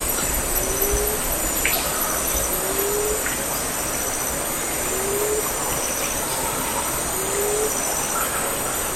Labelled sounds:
Grey-headed Fruit Dove (Ptilinopus hyogastrus)
- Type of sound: song
- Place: Weda, Central Halmahera, North Maluku, Indonesia
- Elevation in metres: 200
- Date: 2013-09-16 09:30